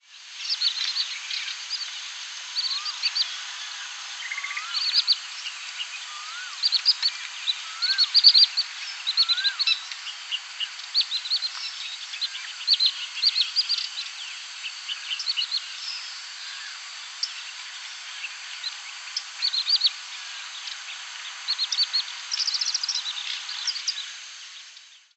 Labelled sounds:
Wood Sandpiper (Tringa glareola)
- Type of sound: flight call
- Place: Neo Tiew Lane, Singapore
- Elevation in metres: 10
- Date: 2020-12-25 08:00